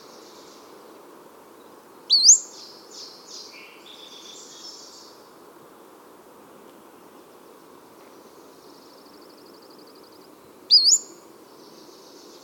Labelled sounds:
Pacific-slope Flycatcher (Empidonax difficilis)
- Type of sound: call
- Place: Olympia, Thurston County, Washington, United States
- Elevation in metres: 20
- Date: 2019-05-01 08:06
- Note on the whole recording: Same individual as XC473431. Normalized to -3 dB